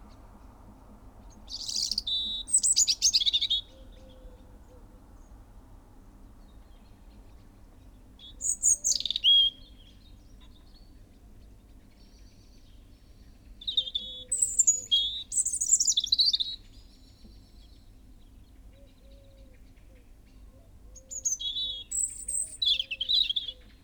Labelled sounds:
European Robin (Erithacus rubecula)
- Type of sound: song